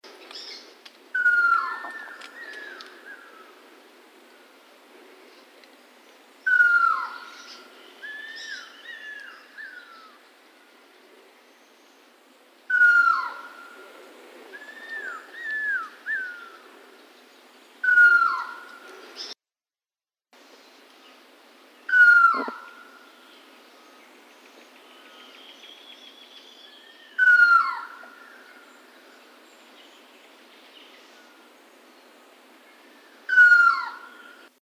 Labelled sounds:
Red-breasted Coua (Coua serriana)
- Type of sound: song
- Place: ca 4.5 km NNE of Perinet, Toamasina Prov., Madagascar
- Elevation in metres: 950
- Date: 2001-11-15